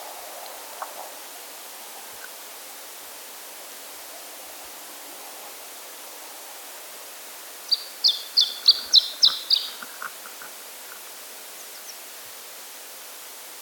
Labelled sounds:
Canary Islands Chiffchaff (Phylloscopus canariensis)
- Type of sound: song